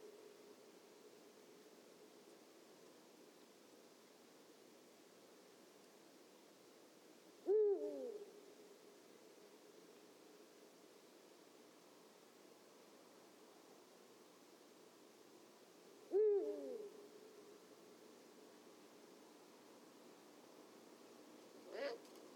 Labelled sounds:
Eurasian Eagle-Owl (Bubo bubo)
- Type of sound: song